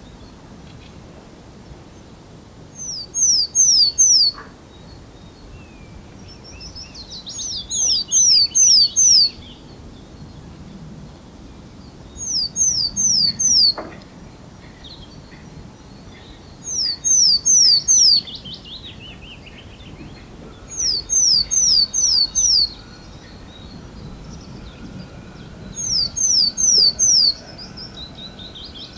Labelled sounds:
Willow Tit (Poecile montanus)
- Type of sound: song